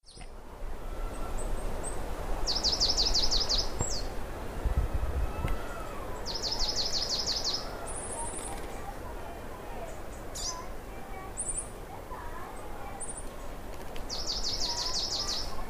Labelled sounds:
Coal Tit (Periparus ater)
- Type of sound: call, song
- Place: County Donegal, Donegal, Ireland
- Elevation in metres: 50
- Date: 2014-08-13 15:00
- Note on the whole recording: Birds calling from flock in overhead trees near lough